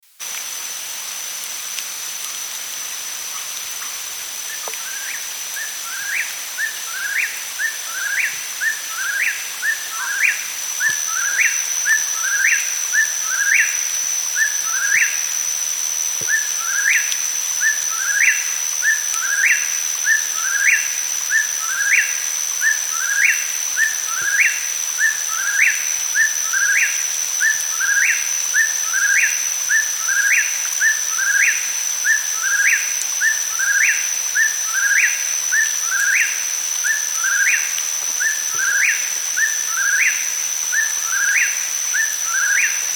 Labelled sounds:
Eastern Whip-poor-will (Antrostomus vociferus)
- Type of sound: call, song
- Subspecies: vociferus
- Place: Nowhere Lane, Jackson, GA, United States
- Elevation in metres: 228
- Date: 2010-06-02 21:00
- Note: Starts quietly, calls of a bird flying over and a male singing. Not long after a heavy thunderstorm